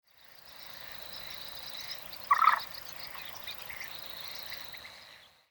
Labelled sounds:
Common Moorhen (Gallinula chloropus)
- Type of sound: call
- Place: Gmina Wielbark (near Ostrowy), szczycieński, Warmian-Masurian Voivodeship, Poland
- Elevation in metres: 130
- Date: 2012-06-30 21:00
- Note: Habitat: wet meadows, marsh